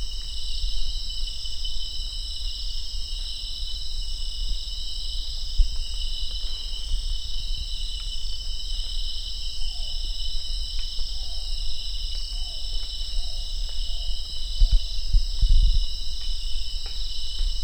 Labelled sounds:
Sjöstedt's Barred Owlet (Glaucidium sjostedti)